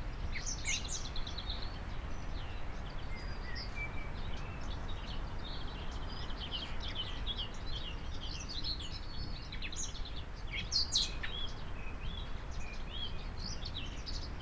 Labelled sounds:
Common Blackbird (Turdus merula)